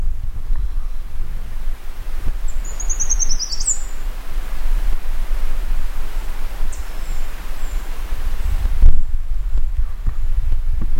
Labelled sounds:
Choco Vireo (Vireo masteri)
- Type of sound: song
- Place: Mashpi Road, Pichincha, Ecuador
- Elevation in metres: 1120
- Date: 2010-07-18 11:52
- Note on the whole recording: 4 song strophes